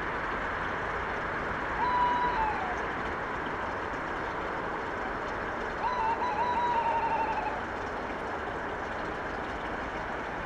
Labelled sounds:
Tawny Owl (Strix aluco)
- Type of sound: song